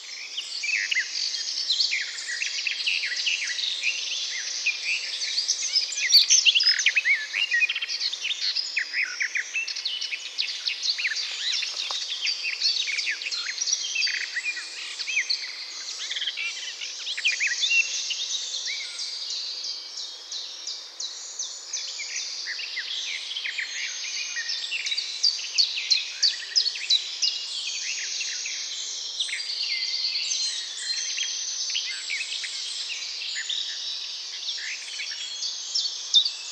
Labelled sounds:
Garden Warbler (Sylvia borin)
- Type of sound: song
- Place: Ville-d'Avray, Hauts-de-Seine, Île-de-France, France
- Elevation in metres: 130
- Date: 2020-05-06 07:00